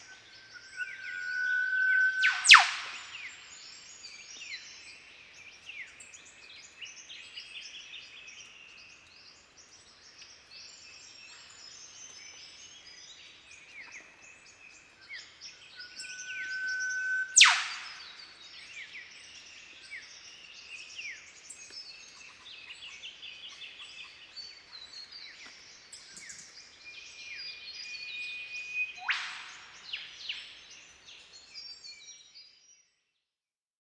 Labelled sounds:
Eastern Whipbird (Psophodes olivaceus)
- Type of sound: song